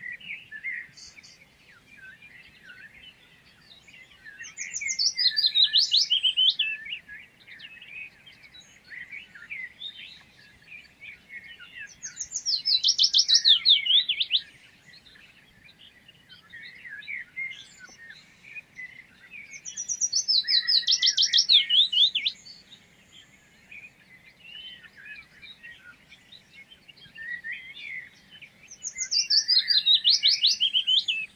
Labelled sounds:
Willow Warbler (Phylloscopus trochilus)
- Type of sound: song